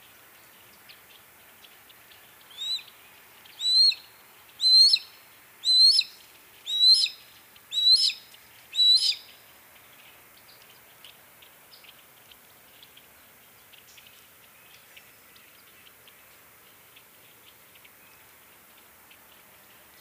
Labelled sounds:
Harris's Hawk (Parabuteo unicinctus)
- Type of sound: call